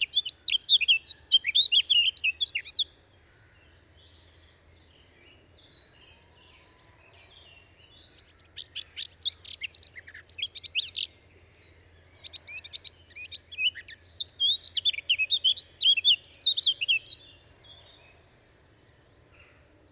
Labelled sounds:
Eurasian Blackcap (Sylvia atricapilla)
- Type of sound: song